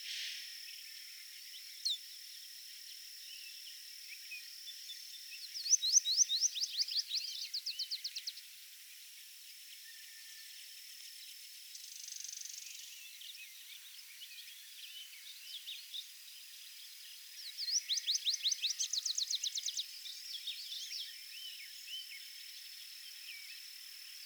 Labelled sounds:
Cinnamon-rumped Seedeater (Sporophila torqueola)
- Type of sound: song